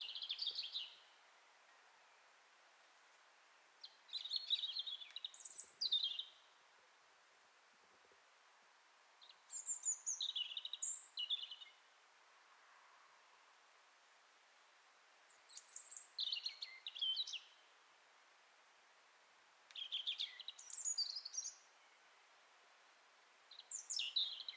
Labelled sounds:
European Robin (Erithacus rubecula)
- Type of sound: song
- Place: Groningen, Groningen, Groningen, Netherlands
- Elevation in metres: 0
- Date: 2023-02-20 05:30